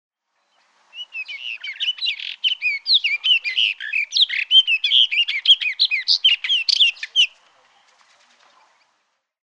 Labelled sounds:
Short-toed Rock Thrush (Monticola brevipes)
- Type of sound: song
- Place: Erongo Wilderness Lodge, Namibia
- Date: 2016-11-12 9:00